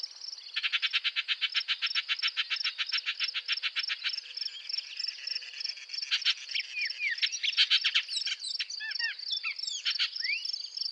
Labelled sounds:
Bullock's Oriole (Icterus bullockii)